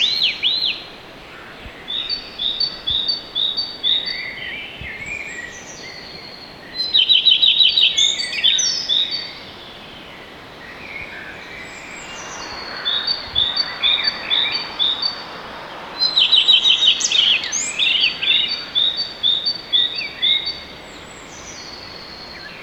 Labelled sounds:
Common Redstart (Phoenicurus phoenicurus)